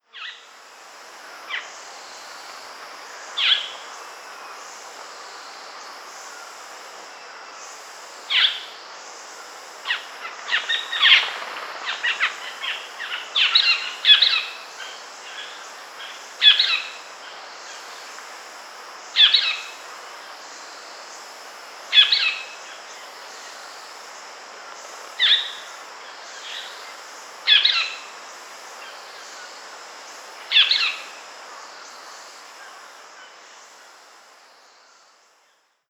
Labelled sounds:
Black Bulbul (Hypsipetes leucocephalus)
- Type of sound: call
- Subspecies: psaroides
- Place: Pothana, Annapurna (near Dhampus), Kaski, Gandaki Province, Nepal
- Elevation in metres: 2000
- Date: 2023-10-28 13:07